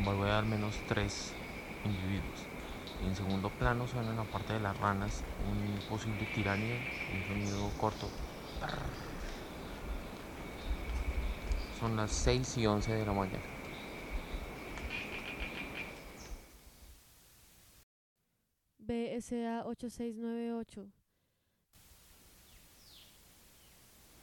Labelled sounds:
White-capped Tanager (Sericossypha albocristata)